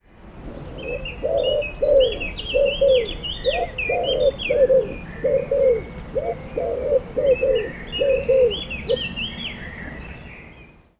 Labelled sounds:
Common Wood Pigeon (Columba palumbus)
- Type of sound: song
- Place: Cordes-sur-Ciel, Tarn, Occitanie, France
- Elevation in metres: 200
- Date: 2017-05-20 19:40
- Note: Same bird as XC391375. Low-pass filtered (1500Hz, 6dB)